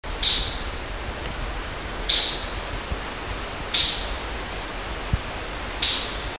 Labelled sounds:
Plain-brown Woodcreeper (Dendrocincla fuliginosa)
- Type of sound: call
- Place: Tafelberg, Suriname
- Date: 2005-03-27